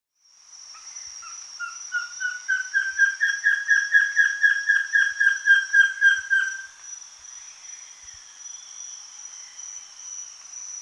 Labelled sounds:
Buff-throated Woodcreeper (Xiphorhynchus guttatus)
- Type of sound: song
- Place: ACTS Explornapo, Loreto, Peru
- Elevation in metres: 120
- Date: 2010-07-23 6:30